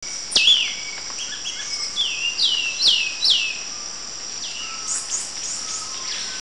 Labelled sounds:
White-winged Shrike-Tanager (Lanio versicolor)
- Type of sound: song
- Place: Chullajchaqui logging camp - near Tahuamanu (Madre de Dios), Peru
- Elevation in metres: 375
- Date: 2008-07-16 10:00